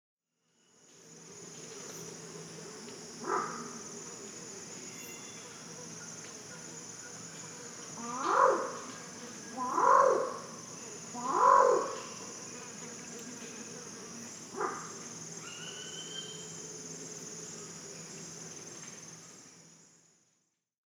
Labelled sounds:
Spice Imperial Pigeon (Ducula myristicivora)
- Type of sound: call, song
- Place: near Marandan Weser, Batanta, Indonesia
- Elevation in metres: 30
- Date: 2019-08-23 08:30